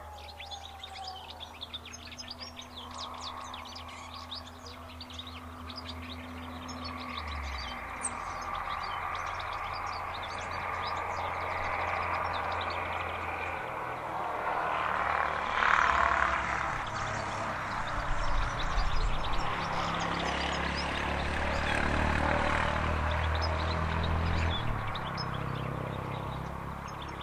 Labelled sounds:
European Goldfinch (Carduelis carduelis)